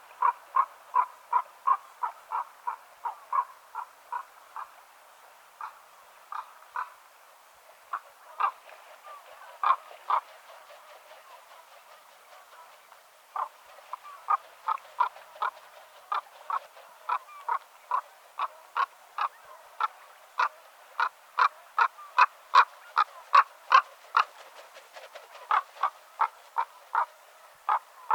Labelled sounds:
Northern Raven (Corvus corax)
- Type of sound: call